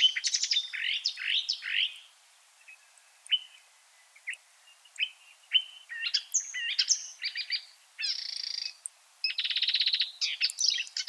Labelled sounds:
Marsh Warbler (Acrocephalus palustris)
- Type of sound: song